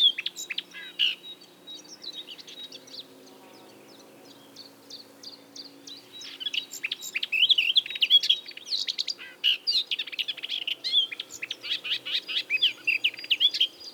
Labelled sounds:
Hume's Whitethroat (Curruca althaea)
- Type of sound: song